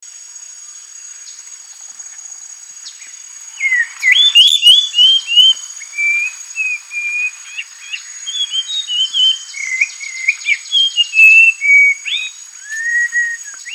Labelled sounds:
Grey-winged Robin-Chat (Cossypha polioptera)
- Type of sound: (incomplete song), song
- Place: Rondo Retreat garden and nearby trail system, Kakamega Forest, Kakamega County, Kenya
- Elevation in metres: 1600
- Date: 2018-11-22 16:39